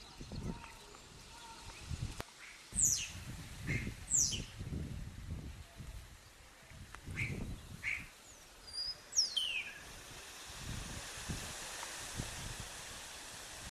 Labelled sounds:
Common Starling (Sturnus vulgaris)
- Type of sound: call